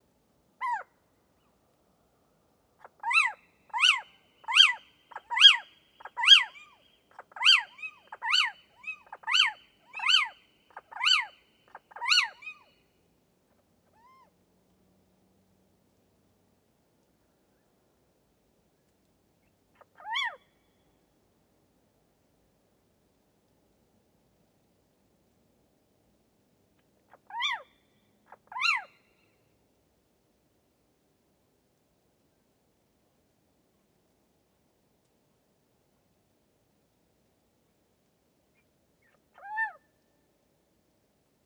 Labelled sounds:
Little Owl (Athene noctua)
- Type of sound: call
- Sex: female, male
- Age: adult
- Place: near Hessay, York, England, United Kingdom
- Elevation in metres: 20
- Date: 2023-03-20 00:30
- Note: kiew call pair; unmodified recording